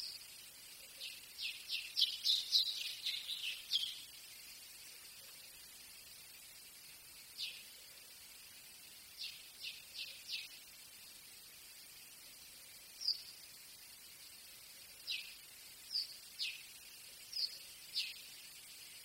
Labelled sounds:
Bornean Whistler (Pachycephala hypoxantha)